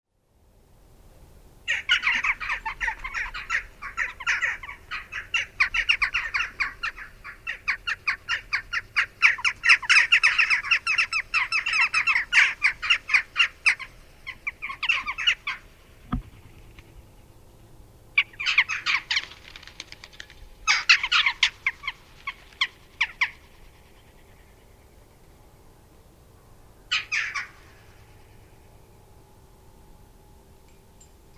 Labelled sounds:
Western Jackdaw (Coloeus monedula)
- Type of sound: call
- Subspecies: monedula
- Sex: female, male
- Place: Tørring Mark, Ry, Skanderborg Municipality, Central Denmark Region, Denmark
- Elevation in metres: 90
- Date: 2003-03-13 09:30
- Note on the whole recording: 3 pairs fighting for the room for 2 nests inside a wind-mill. One bird is giving calls of suppression when cornered inside the mill